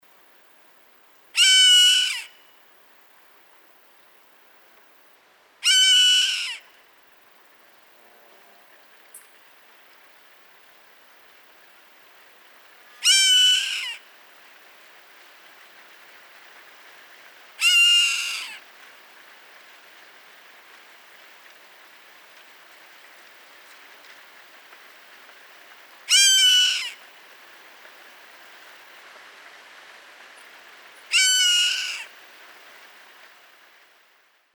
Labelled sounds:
Black Caracara (Daptrius ater)
- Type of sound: call
- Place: Brazil Cristalino Jungle Lodge, MT, Brazil
- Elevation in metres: 250
- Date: 2003-11-29 10:38